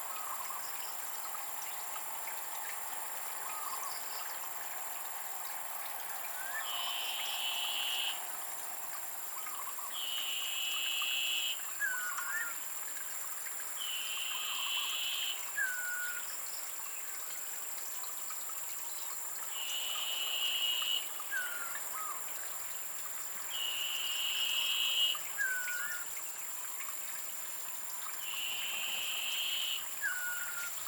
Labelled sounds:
Common Iora (Aegithina tiphia)
- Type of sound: call